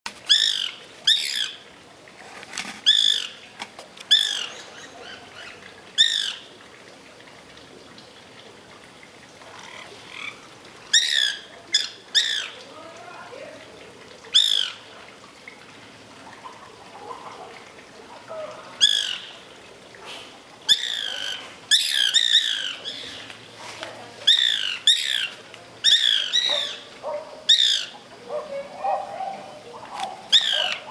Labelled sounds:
White Woodpecker (Melanerpes candidus)
- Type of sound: alarm call, song
- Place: Reserva do Setor Sítio de Recreio Caraíbas-Goiânia, Goiás, Brazil
- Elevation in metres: 750
- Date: 2017-07-10 16:53